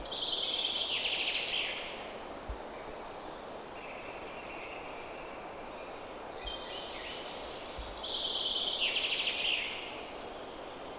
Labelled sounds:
Hazel Grouse (Tetrastes bonasia)
- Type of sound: song